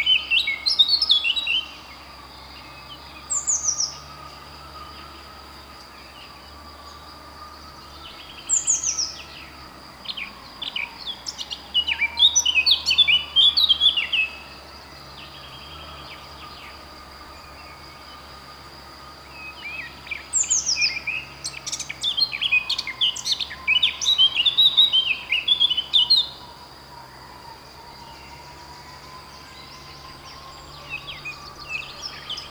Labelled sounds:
Eurasian Blackcap (Sylvia atricapilla)